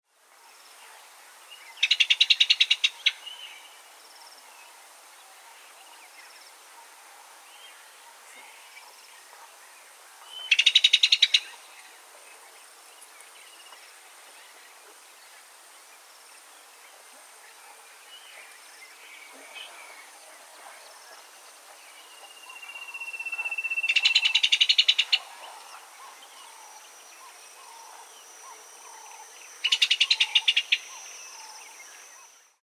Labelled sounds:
African Thrush (Turdus pelios)
- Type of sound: alarm call
- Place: Lake Mburo National Park, Kiruhura, Western Region, Uganda
- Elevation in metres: 1300
- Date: 2015-02-22 16:28